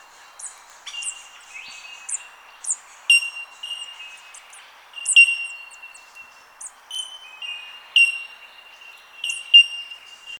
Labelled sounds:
Bell Miner (Manorina melanophrys)